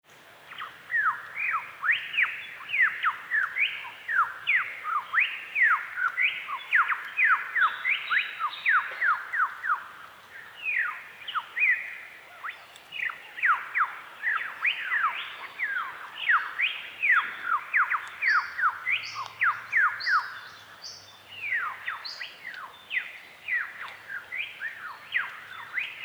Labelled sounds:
Superb Lyrebird (Menura novaehollandiae)
- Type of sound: song
- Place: Royal National Park, New South Wales, Australia
- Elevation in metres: 60
- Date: 2016-06-15 06:15
- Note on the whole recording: Pre-dawn. Three birds calling with two in close proximity. All three called more or less continuously for ten minutes or so then called alternately until day break